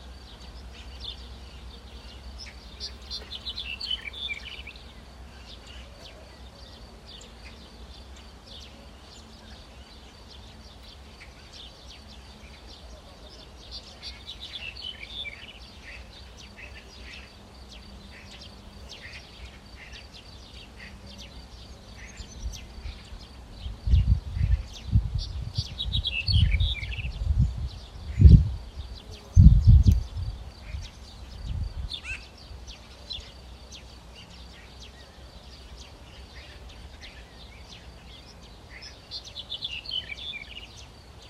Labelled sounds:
Black-headed Bunting (Emberiza melanocephala)
- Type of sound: song